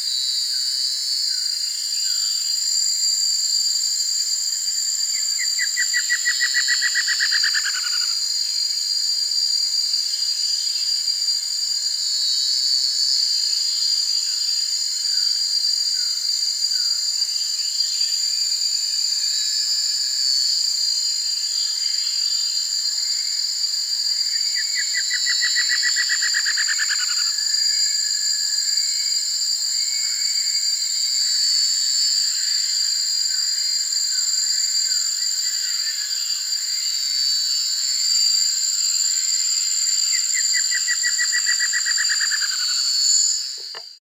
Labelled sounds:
Scarlet-rumped Trogon (Harpactes duvaucelii)
- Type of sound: song